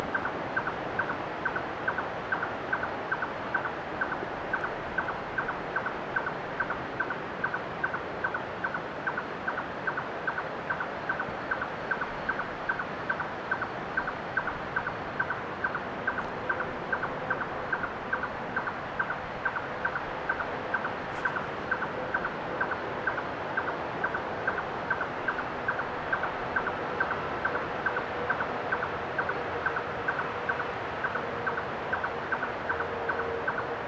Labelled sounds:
Red-necked Nightjar (Caprimulgus ruficollis)
- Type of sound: song
- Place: Baix Llobregat (near Gavà), Barcelona, Catalunya, Spain
- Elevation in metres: 0
- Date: 2019-05-07 23:00